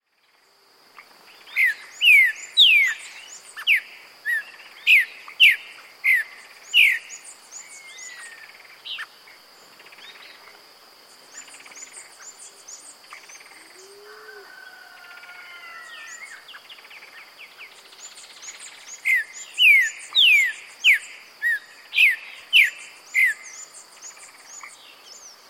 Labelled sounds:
Streaked Saltator (Saltator striatipectus)
- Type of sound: song
- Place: Memorias del Bosque, Alejandría, Antioquia, Colombia
- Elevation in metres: 1700
- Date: 2020-04-04 07:10